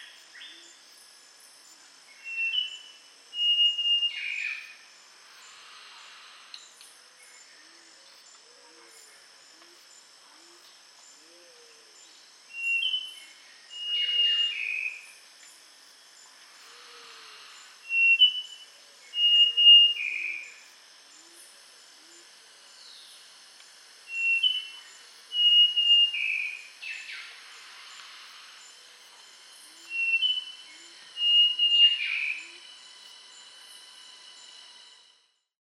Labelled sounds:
Rusty Mouse-warbler (Origma murina)
- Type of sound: song